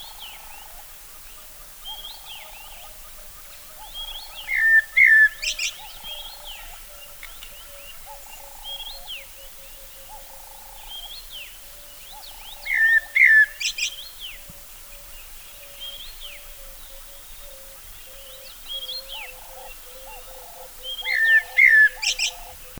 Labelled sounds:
Bare-eyed Thrush (Turdus tephronotus)
- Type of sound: song